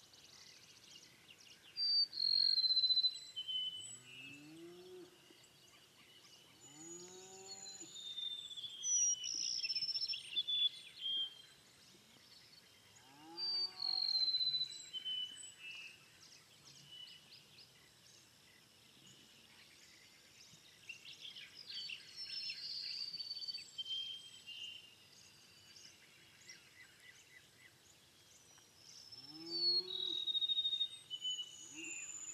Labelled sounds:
Cassin's Sparrow (Peucaea cassinii)
- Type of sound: song